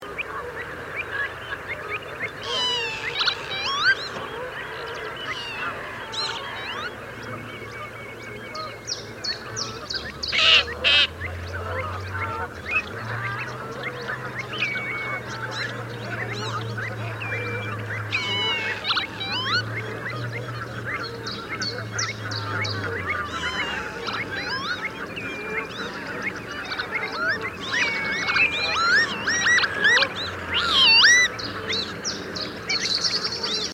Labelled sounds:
Northern Lapwing (Vanellus vanellus)
- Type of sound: song
- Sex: male
- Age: adult
- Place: Great Britain (near Goldcliff), Newport, Wales, United Kingdom
- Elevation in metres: 10
- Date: 2023-04-04 19:21